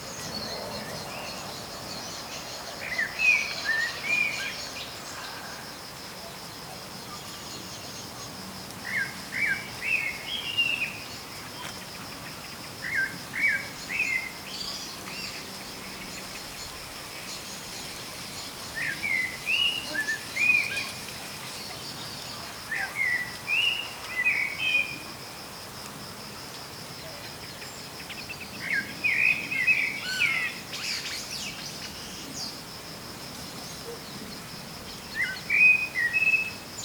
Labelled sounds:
Common Blackbird (Turdus merula)
- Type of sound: call, song
- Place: Santa Maria (near Tavira), Tavira, Faro, Portugal
- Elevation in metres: 10
- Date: 2019-04-10 20:24